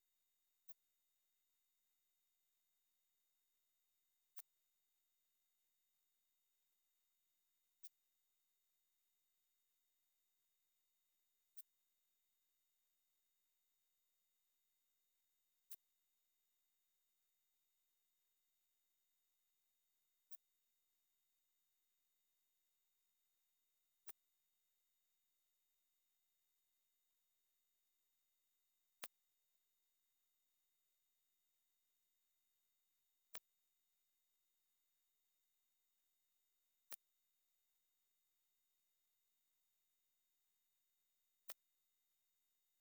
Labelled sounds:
Leptophyes boscii
- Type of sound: calling song
- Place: Arrondissement de Nice (near La Brigue), Alpes-Maritimes, Provence-Alpes-Côte d'Azur, France
- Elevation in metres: 1500
- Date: 2023-08-23 23:00